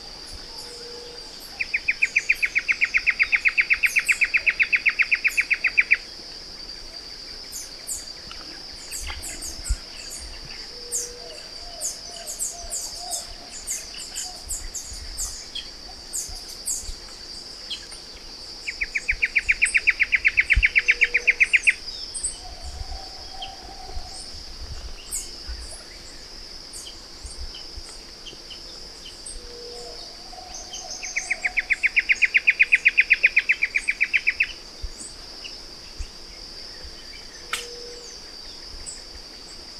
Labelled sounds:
Black-hooded Antwren (Formicivora erythronotos)
- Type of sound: song
- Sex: male
- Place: Angra dos Reis, Angra dos Reis, Rio de Janeiro, Brazil
- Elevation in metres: 20
- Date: 2016-12-20 07:30